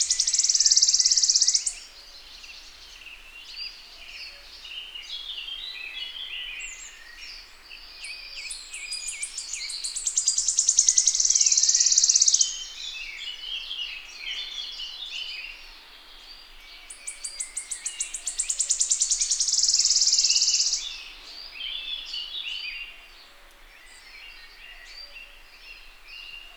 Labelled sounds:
Wood Warbler (Phylloscopus sibilatrix)
- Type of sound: song